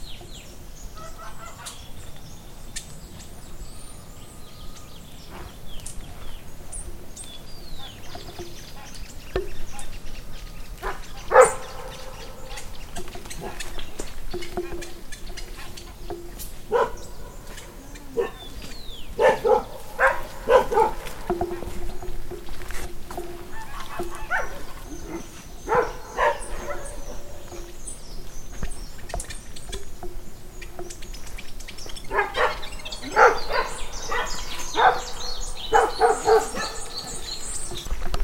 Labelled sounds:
Scarlet-bellied Mountain Tanager (Anisognathus igniventris)
- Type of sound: call, song
- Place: Vereda Fraylejonal, La Calera, Cundinamarca, Colombia
- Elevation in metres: 3100
- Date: 2016-08-01 07:00
- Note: An individual part of a mixed species flock composed by Hemispingus superciliaris , Mecocerculus leucophrys and Margarornis squamiger detected on forest edge of high andean forest. Recording distance was 10 meters